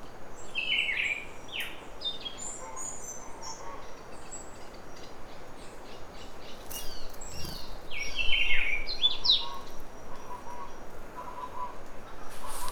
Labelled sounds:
Golden-fronted Greenlet (Pachysylvia aurantiifrons)
- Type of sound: song